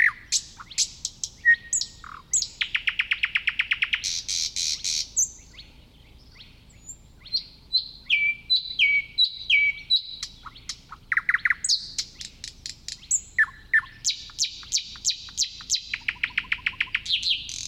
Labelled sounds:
Thrush Nightingale (Luscinia luscinia)
- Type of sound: song